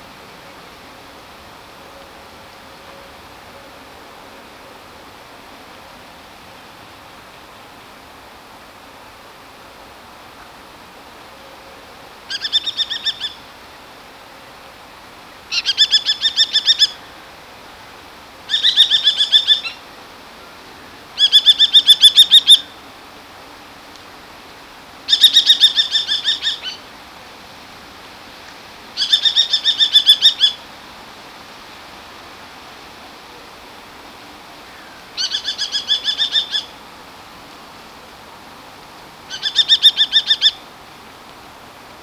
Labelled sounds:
Common Kestrel (Falco tinnunculus)
- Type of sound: call